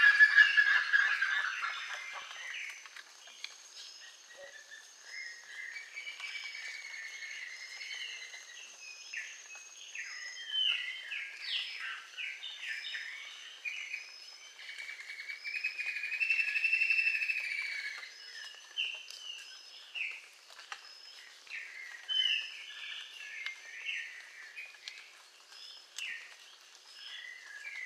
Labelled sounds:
Straight-billed Woodcreeper (Dendroplex picus)